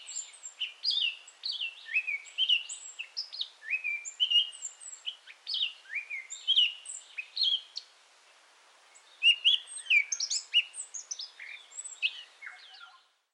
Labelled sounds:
Orange Ground Thrush (Geokichla gurneyi)
- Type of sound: song